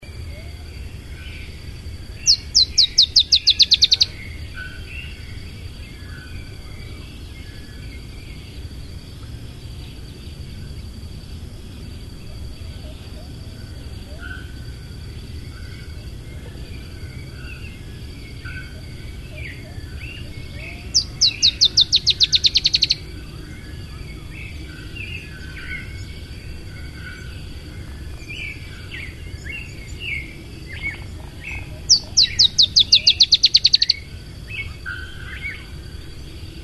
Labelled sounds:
Dusky-tailed Antbird (Drymophila malura)
- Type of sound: song
- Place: Mt. Anhangava, SE of Quatro Barras, Parana, Brazil
- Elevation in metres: 1015
- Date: 1998-12-14 09:16